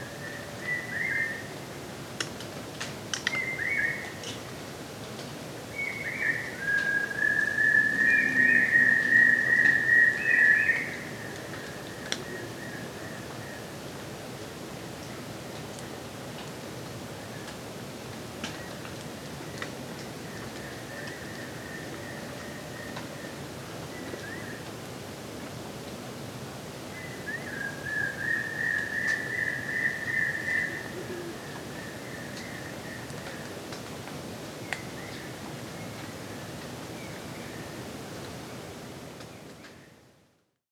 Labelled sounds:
Large Hawk-Cuckoo (Hierococcyx sparverioides)
- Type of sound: song